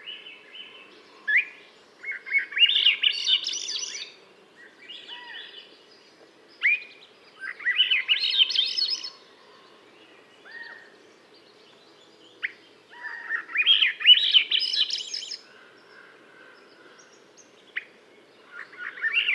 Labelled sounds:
Swainson's Thrush (Catharus ustulatus)